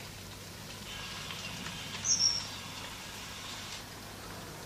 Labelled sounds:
Common Kingfisher (Alcedo atthis)
- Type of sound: nocturnal flight call
- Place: Pléhédel, Côtes-d'Armor, Bretagne, France
- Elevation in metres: 90
- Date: 2020-09-30 23:00